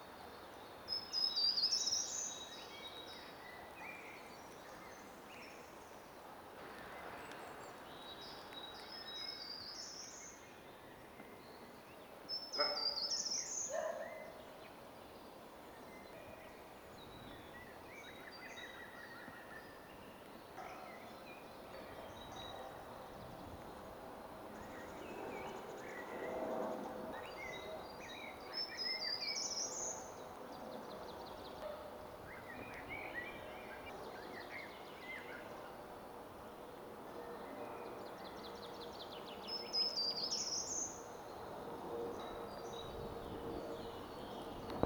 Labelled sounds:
Short-toed Treecreeper (Certhia brachydactyla)
- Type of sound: song